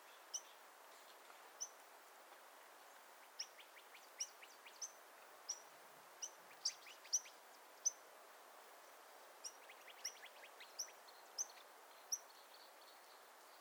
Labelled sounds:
Plain-tailed Warbling Finch (Microspingus alticola)
- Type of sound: call